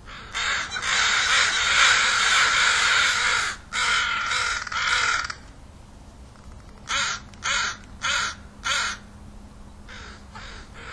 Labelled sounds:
American Crow (Corvus brachyrhynchos)
- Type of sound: call